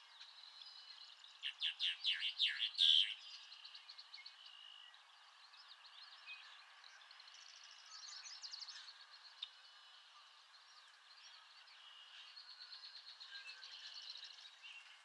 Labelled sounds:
Red-winged Blackbird (Agelaius phoeniceus)